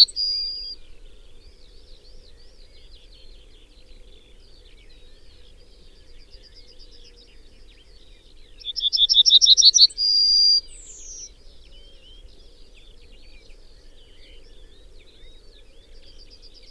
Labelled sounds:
Yellowhammer (Emberiza citrinella)
- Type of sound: song